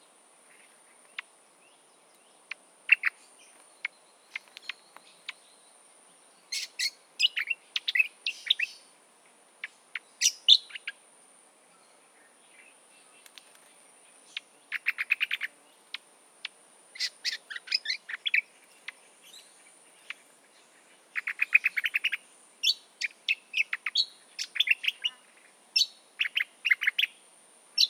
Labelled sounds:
Brown Honeyeater (Lichmera indistincta)
- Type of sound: song